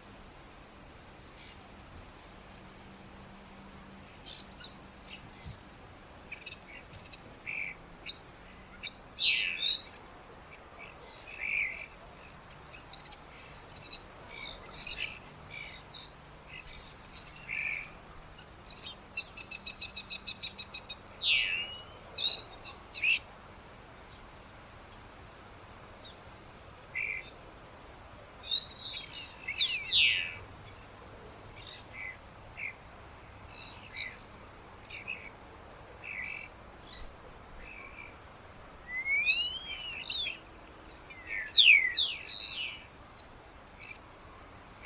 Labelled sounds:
Spotless Starling (Sturnus unicolor)
- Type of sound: evening song